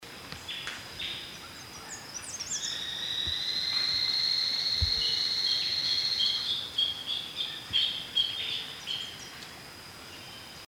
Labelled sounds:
Santa Marta Tapaculo (Scytalopus sanctaemartae)
- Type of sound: song
- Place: Magdalena: San Lorenzo ridge, Sierra Nevada de Santa Marta, Colombia
- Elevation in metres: 1800
- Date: 2007-02-06 17:20
- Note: Humid forest. Krabbe (2008) cut 9. Tape reference: B 568